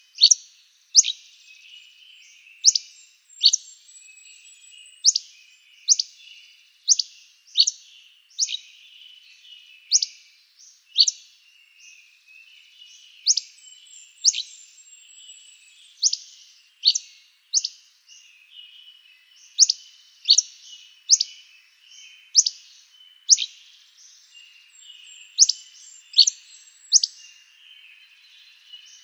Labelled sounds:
Hammond's Flycatcher (Empidonax hammondii)
- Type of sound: dawn song